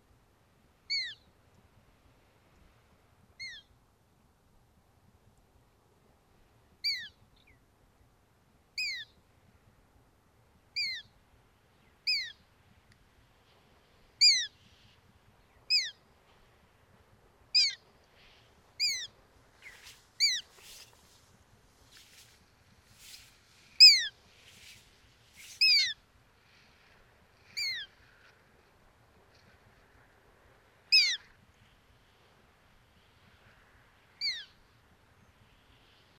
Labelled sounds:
Stout-billed Cinclodes (Cinclodes excelsior)
- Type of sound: call